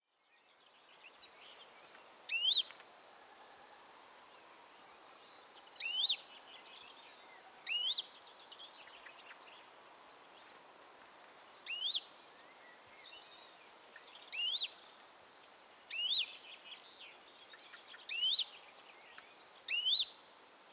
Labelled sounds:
Western Bonelli's Warbler (Phylloscopus bonelli)
- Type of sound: call
- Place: Saint-Vallier-de-Thiey, Alpes-Maritimes, Provence-Alpes-Côte d'Azur, France
- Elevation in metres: 800
- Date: 2015-05-08 19:00
- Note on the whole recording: High-pass filter (1000 Hz, 6dB)